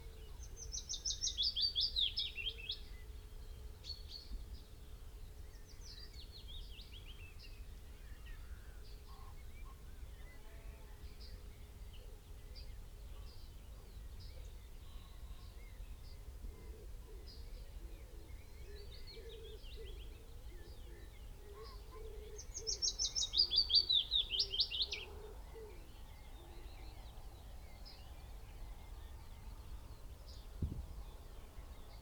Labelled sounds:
Willow Warbler (Phylloscopus trochilus)
- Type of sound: song
- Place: Ryedale District (near West Lutton), North Yorkshire, England, United Kingdom
- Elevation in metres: 100
- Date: 2018-04-20 06:32
- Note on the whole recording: Willow warbler song ... not filtered ... binaural dummy head ... background noise